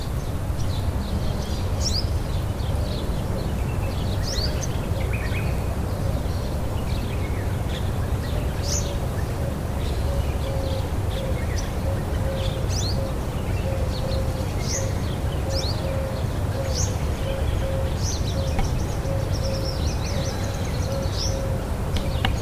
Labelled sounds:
Purple Sunbird (Cinnyris asiaticus)
- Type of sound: call
- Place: Mushreef Palace Gardens, United Arab Emirates
- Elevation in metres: 10
- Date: 2014-06-23 07:00